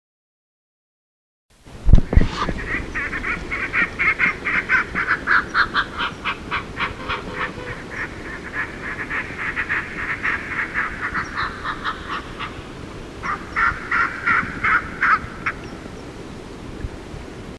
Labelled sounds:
Imperial Snipe (Gallinago imperialis)
- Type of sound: song
- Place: Pichincha: Loma Yanayacu Polylepis forest, Volcán Pichincha, Ecuador
- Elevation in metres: 3700
- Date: 1992-01-19 5:52